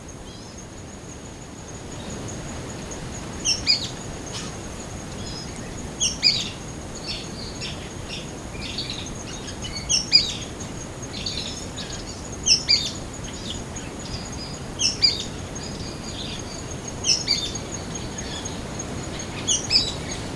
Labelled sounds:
Sooty-fronted Spinetail (Synallaxis frontalis)
- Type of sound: song
- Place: Pilcomayo, Formosa, Argentina
- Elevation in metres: 80
- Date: 2018-04-19 14:00